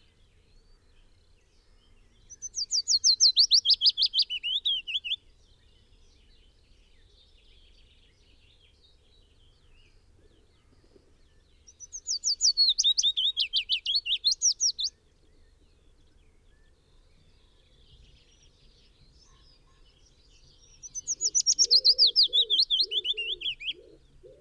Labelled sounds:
Willow Warbler (Phylloscopus trochilus)
- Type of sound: song